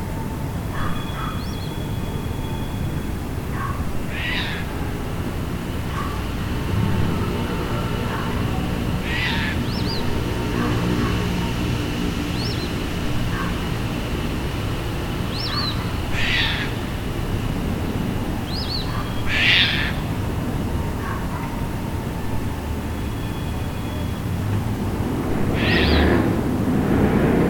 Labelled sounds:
Caspian Tern (Hydroprogne caspia)
- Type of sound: nocturnal flight call